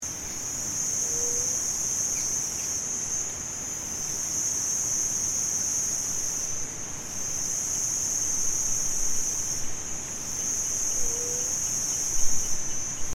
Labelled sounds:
White-tipped Dove (Leptotila verreauxi)
- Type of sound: song
- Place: Santa Fé de Antioquia, Antioquia, Colombia
- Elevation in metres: 700
- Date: 2017-06-23 17:00
- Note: Heard in forest interior of lowland evergreen forest probably near ground. Recording distance was 20 meters. Cut was amplified